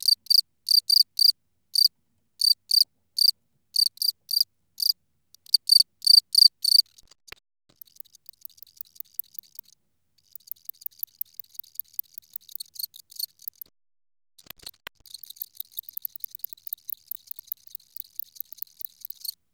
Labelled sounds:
Field Cricket (Gryllus campestris)
- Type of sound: courtship song